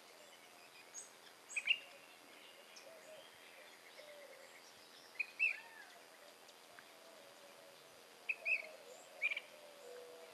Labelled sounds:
Ash-throated Flycatcher (Myiarchus cinerascens)
- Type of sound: call